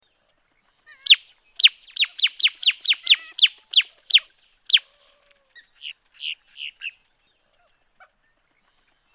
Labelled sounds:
Boat-tailed Grackle (Quiscalus major)
- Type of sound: call
- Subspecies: westoni
- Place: Emeralda Marsh Conservation Area, Lake Co., Florida, United States
- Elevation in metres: 20
- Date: 2012-05-22 11:30
- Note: natural vocalization; calls in flight from a male bird at the edge of a large freshwater marsh